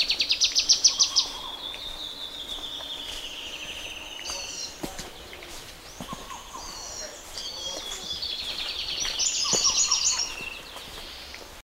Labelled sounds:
Souimanga Sunbird (Cinnyris sovimanga)
- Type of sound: song